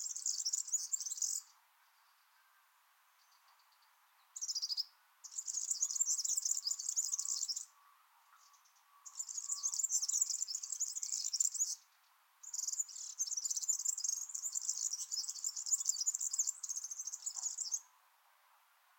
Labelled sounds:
European Serin (Serinus serinus)
- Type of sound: song